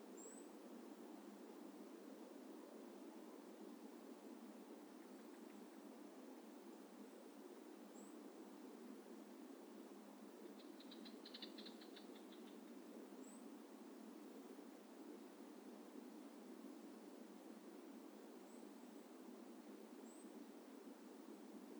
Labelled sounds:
Goldcrest (Regulus regulus)
- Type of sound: call